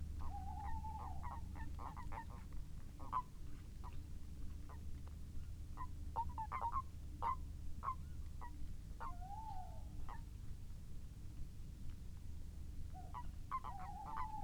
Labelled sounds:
Common Toad (Bufo bufo)
- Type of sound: advertisement call